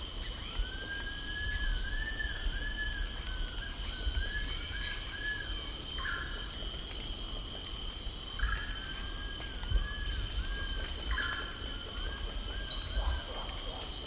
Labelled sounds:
Little Green Pigeon (Treron olax)
- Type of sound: call
- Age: adult
- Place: Panti Bird Sanctuary, Johor, Malaysia
- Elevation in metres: 30
- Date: 2020-03-13 10:00